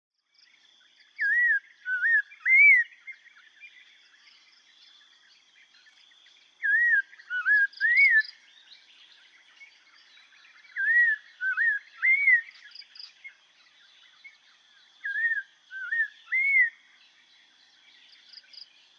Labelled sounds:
Abbott's Babbler (Malacocincla abbotti)
- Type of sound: song
- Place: Kuala Selangor, Selangor, Malaysia
- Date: 2014-06-09 07:30